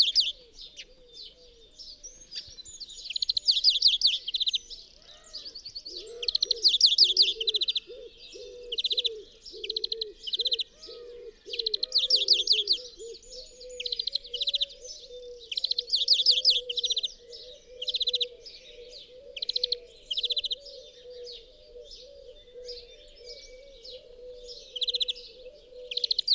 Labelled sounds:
European Greenfinch (Chloris chloris)